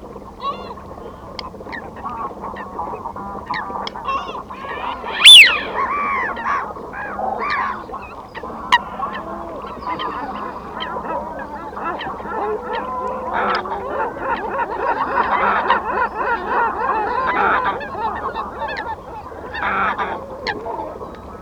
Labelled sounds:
Yellow-legged Gull (Larus michahellis)